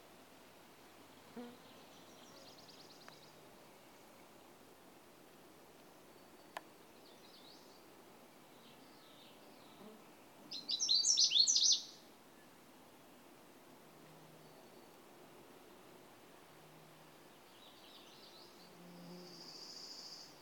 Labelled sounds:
Canada Warbler (Cardellina canadensis)